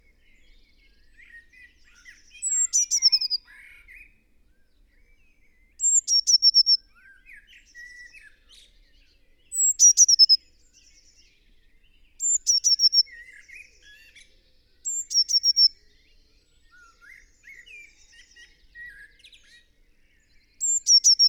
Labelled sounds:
Eurasian Blue Tit (Cyanistes caeruleus)
- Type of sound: song
- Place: Ryedale District (near Helperthorpe), North Yorkshire, England, United Kingdom
- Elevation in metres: 80
- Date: 2016-05-10 04:54